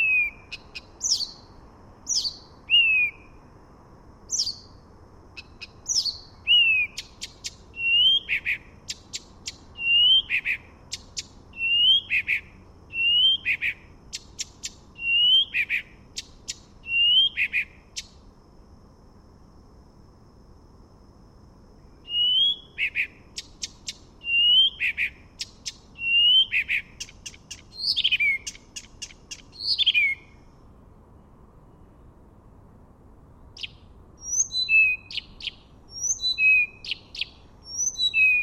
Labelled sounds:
Blyth's Reed Warbler (Acrocephalus dumetorum)
- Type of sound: song